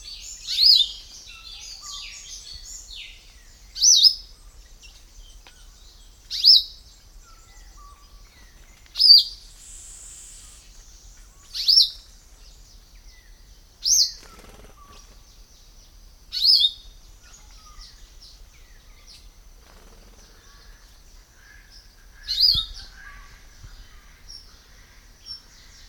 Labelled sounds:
Principe Seedeater (Crithagra rufobrunnea)
- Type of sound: call